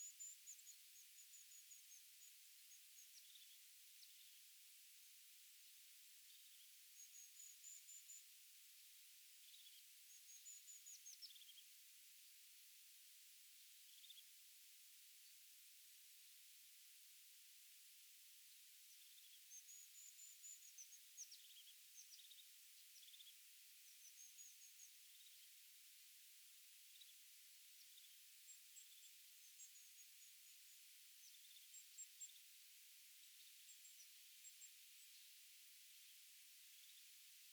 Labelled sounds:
European Crested Tit (Lophophanes cristatus)